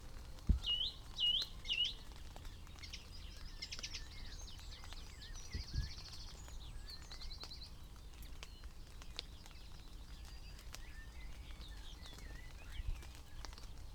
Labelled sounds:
Common Linnet (Linaria cannabina)
- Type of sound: song
- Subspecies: cannabina
- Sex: male
- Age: adult
- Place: Ryedale District (near Weaverthorpe), North Yorkshire, England, United Kingdom
- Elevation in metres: 90
- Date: 2020-06-17 06:12
- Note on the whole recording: Linnet song ... dpa 4060s to Zoom H5 ... not filtered ... background noise ... taken from extended recording ... lav mics clipped to twigs ... moisture falling from trees